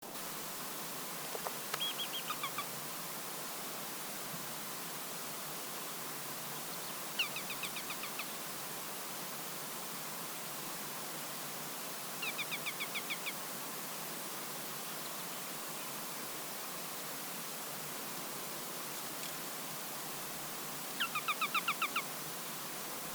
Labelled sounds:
Black-bellied Antwren (Formicivora melanogaster)
- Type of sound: call
- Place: Inhambupe, Bahia, Brazil
- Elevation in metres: 200
- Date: 2014-03-19 06:00